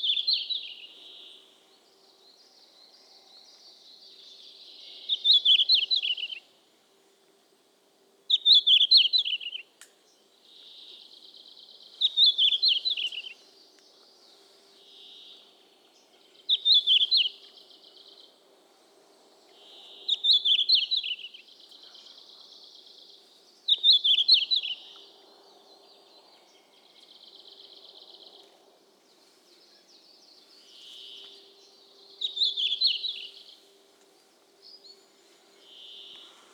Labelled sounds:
Red-flanked Bluetail (Tarsiger cyanurus)
- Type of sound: song